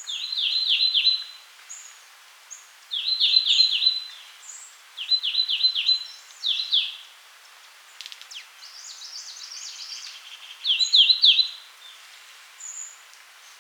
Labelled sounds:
Green Shrike-babbler (Pteruthius xanthochlorus)
- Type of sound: song